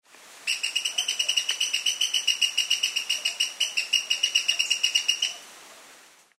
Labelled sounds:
Scale-crested Pygmy Tyrant (Lophotriccus pileatus)
- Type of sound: song
- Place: PRN Barbas-Bremen // Circuito Turistico Sur Oriente, Pereira, Risaralda, Colombia
- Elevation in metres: 2000
- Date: 2018-11-16 08:00
- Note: Same individuo as XC443159